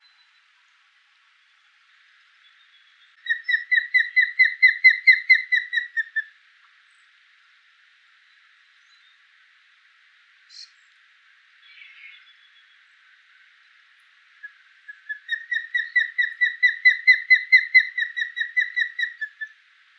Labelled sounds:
Western Osprey (Pandion haliaetus)
- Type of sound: call
- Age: juvenile
- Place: Salmon, Lemhi County, Idaho, United States
- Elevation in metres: 1200
- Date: 2019-06-20 04:30